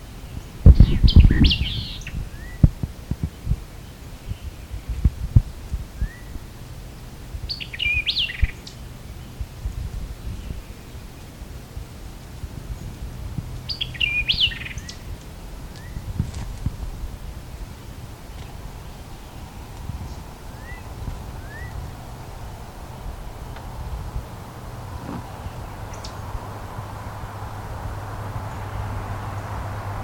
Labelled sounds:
White-eyed Vireo (Vireo griseus)
- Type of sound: song